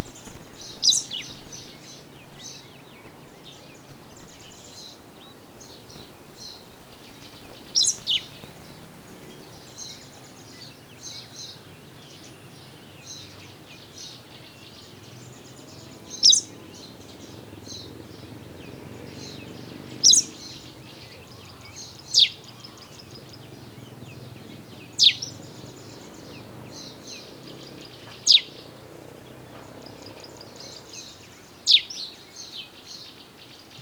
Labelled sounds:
Kenya Sparrow (Passer rufocinctus)
- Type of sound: call, song
- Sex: female, male
- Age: adult
- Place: Naivasha East (near Naivasha), Naivasha, Nakuru County, Kenya
- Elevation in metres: 2100
- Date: 2023-06-13 06:30